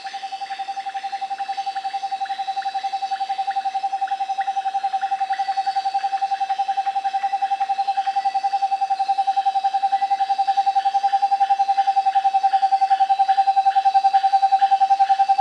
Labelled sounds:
Black-capped Screech Owl (Megascops atricapilla)
- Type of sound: song